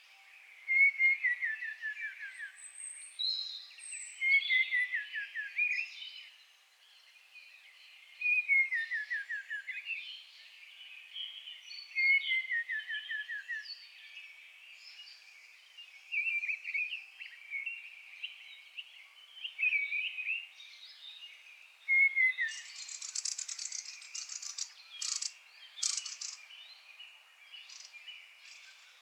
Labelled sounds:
Mistle Thrush (Turdus viscivorus)